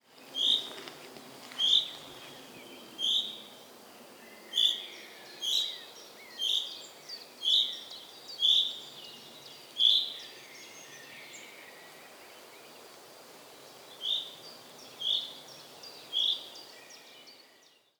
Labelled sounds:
Common Chaffinch (Fringilla coelebs)
- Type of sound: call
- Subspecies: coelebs
- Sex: male
- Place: La Fage-Saint-Julien, Lozère, Languedoc-Roussillon Midi-Pyrénées, France
- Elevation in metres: 1200
- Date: 2016-06-05 12:50